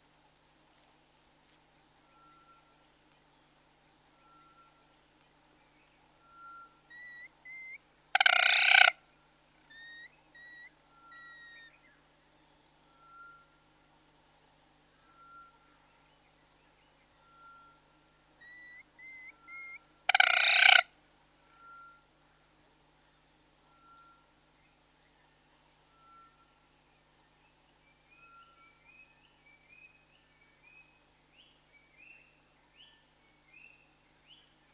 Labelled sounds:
African Broadbill (Smithornis capensis)
- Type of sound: song